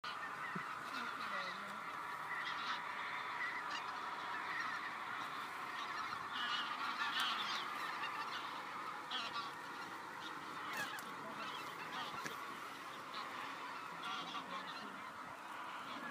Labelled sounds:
Greater White-fronted Goose (Anser albifrons)
- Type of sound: call
- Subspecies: albifrons
- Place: Comacchio, Ferrara, Emilia-Romagna, Italy
- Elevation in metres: 0
- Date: 2017-01-04 17:30
- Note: Thousands of geese flying overhead towards the roost. Recorded at the "Argine Agosta"